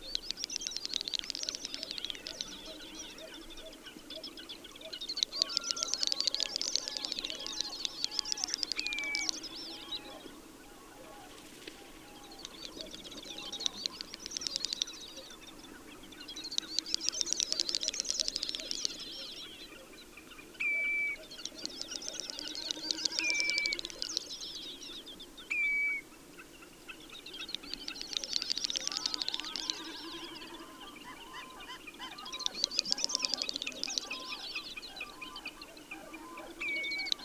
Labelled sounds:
Great Snipe (Gallinago media)
- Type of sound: song